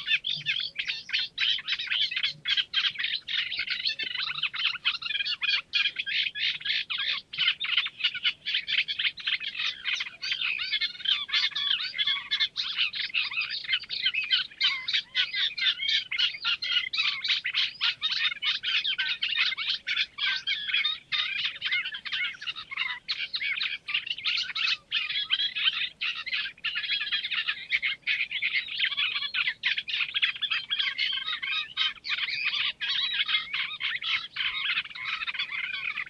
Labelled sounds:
Eurasian Reed Warbler (Acrocephalus scirpaceus)
- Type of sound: song